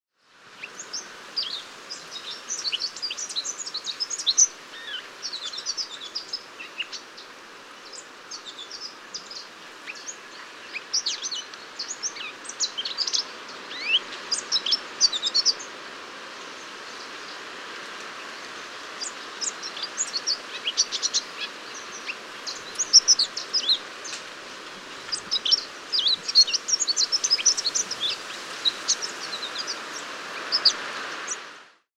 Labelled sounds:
Black-eared Seedeater (Crithagra mennelli)
- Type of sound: song
- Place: Mutinondo Wilderness area, Northern Province, Zambia
- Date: 2016-09-14 16:00